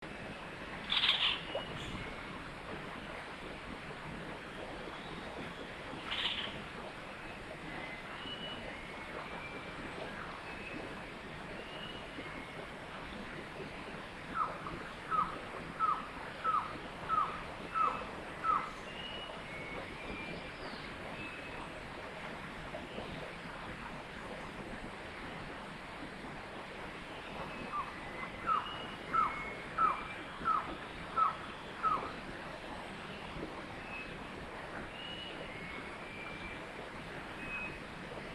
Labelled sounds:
Red-naped Trogon (Harpactes kasumba)
- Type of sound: call, song
- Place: SAFE project, Sabah, Borneo, Malaysia
- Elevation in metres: 180
- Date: 2015-02-13 07:00